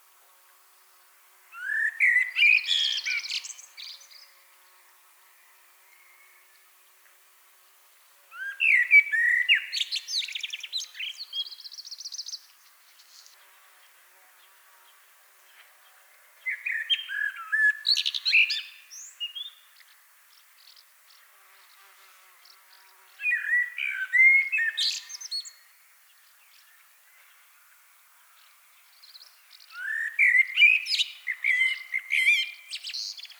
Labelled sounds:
Common Blackbird (Turdus merula)
- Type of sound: song